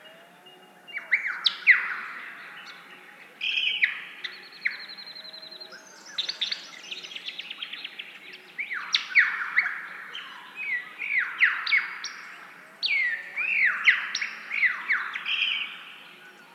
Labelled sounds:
Superb Lyrebird (Menura novaehollandiae)
- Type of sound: song